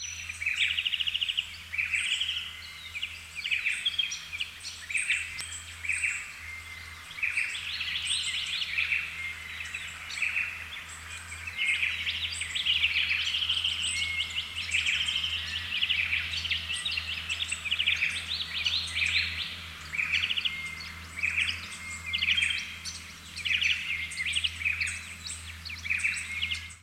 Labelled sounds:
Striated Pardalote (Pardalotus striatus)
- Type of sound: song
- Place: Wog Wog, New South Wales, Australia
- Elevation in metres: 700
- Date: 2014-10-03 08:00